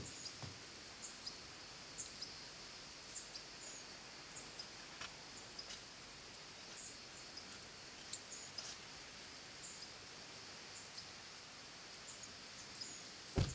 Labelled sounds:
Mediterranean Flycatcher (Muscicapa tyrrhenica)
- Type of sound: call